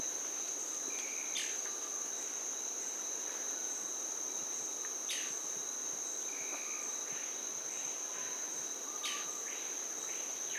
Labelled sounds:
Southern Chestnut-tailed Antbird (Sciaphylax hemimelaena)
- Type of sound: call
- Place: Serranía Sadiri, Madidi NP, La Paz, Bolivia
- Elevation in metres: 800
- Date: 2017-11-09 10:00